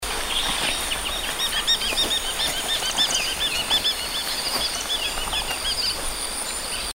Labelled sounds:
Madagascar Pratincole (Glareola ocularis)
- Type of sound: flight call
- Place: Chez Arol, Masoala NP, Madagascar
- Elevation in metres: 200
- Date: 2013-12-06 08:30
- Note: Several birds were seen in flight over an open cow pasture